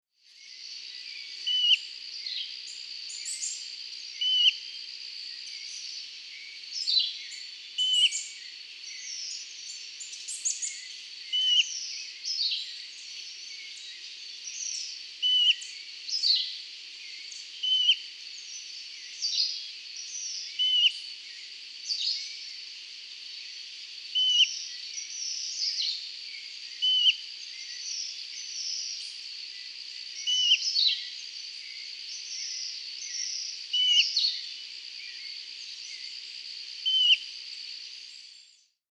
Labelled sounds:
Mistletoe Tyrannulet (Zimmerius parvus)
- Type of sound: call
- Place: Tapantí NP, Cartago, Costa Rica
- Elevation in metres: 1250
- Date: 2010-03-17 07:25
- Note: (Background: Common Bush Tanager, Pale-vented Thrush, Lesser Greenlet)